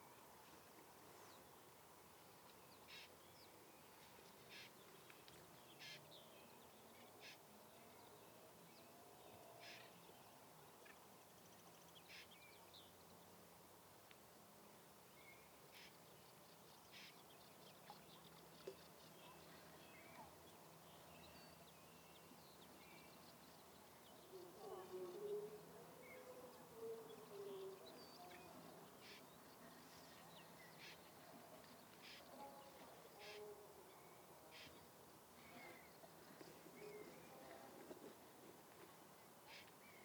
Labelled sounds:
Eurasian Reed Warbler (Acrocephalus scirpaceus)